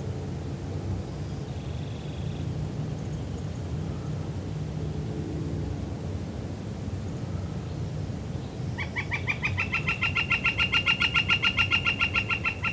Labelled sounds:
Northern Flicker (Colaptes auratus)
- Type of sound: call